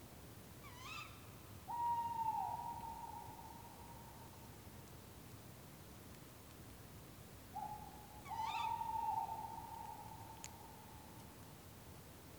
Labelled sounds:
Tawny Owl (Strix aluco)